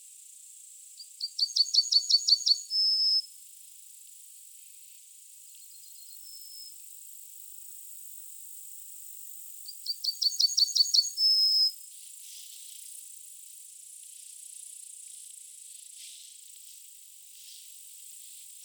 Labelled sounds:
Yellowhammer (Emberiza citrinella)
- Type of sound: song